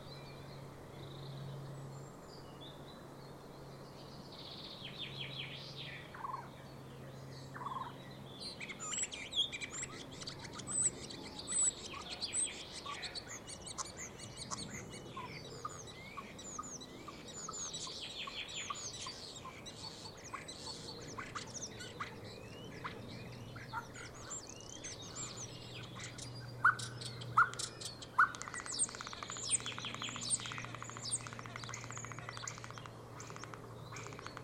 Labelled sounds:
Common Starling (Sturnus vulgaris)
- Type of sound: song